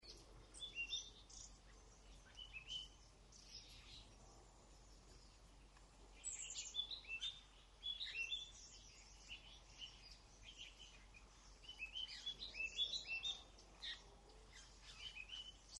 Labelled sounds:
Ashy Bulbul (Hemixos flavala)
- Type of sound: call
- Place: Sattal Ashram, Nainital, Uttarakhand, India
- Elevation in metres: 1400
- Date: 2015-10-29 08:30